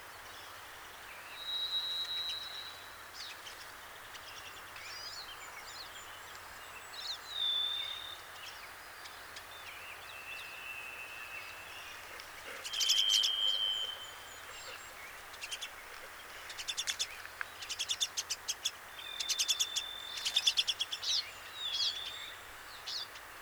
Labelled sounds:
Pine Siskin (Spinus pinus)
- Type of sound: call